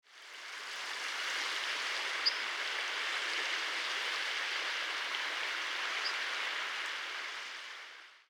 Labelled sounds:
American Dipper (Cinclus mexicanus)
- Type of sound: call
- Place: Kenai NP, Alaska, United States
- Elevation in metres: 1500
- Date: 2017-06-18 10:00